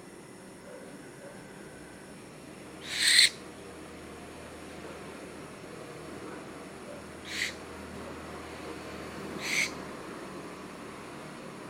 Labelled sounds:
American Barn Owl (Tyto furcata)